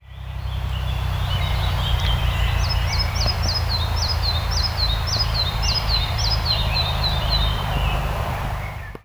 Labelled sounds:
Red-breasted Flycatcher (Ficedula parva)
- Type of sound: song
- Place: Gävle-Sandviken Airport (near Valbo), Gävle Municipality, Gavleborg County, Sweden
- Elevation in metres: 60
- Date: 2022-05-27 13:45